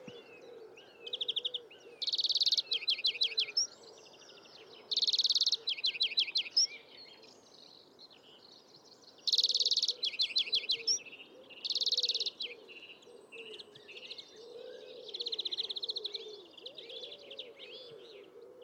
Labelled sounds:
European Greenfinch (Chloris chloris)
- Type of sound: flight call, song
- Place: Wicklow, County Wicklow, Ireland
- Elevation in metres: 0
- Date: 2022-05-03 09:00